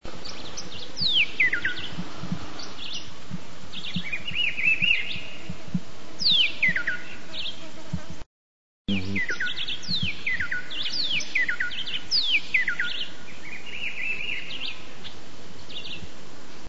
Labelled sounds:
Long-billed Wren (Cantorchilus longirostris)
- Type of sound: song
- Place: Sumidouro road, Brazil